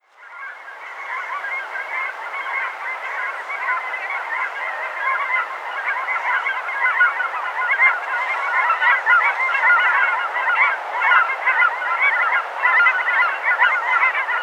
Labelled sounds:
Cackling Goose (Branta hutchinsii)
- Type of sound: flight call
- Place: Salt Creek Recreation Area, Port Angeles, Clallam County, Washington, United States
- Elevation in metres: 10
- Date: 2021-10-03 16:07
- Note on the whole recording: Flock of 100 individuals. My notes indicate they were flying north (towards Vancouver Island) instead of south. Not seen clearly enough to differentiate visually from Canada Goose, but high voice and flock size indicate Cackling